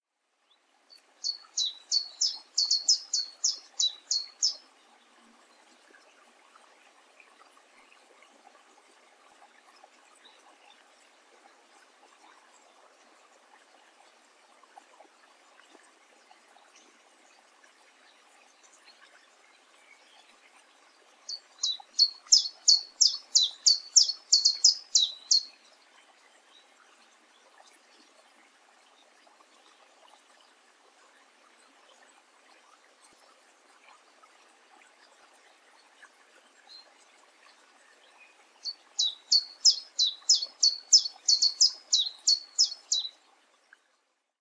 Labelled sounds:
Common Chiffchaff (Phylloscopus collybita)
- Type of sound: song
- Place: Neuve-Église, Bas-Rhin, Alsace, France
- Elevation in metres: 360
- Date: 2016-05-04 17:40
- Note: On a stream